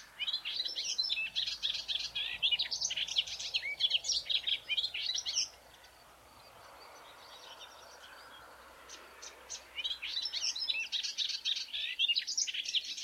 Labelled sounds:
Melodious Warbler (Hippolais polyglotta)
- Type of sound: song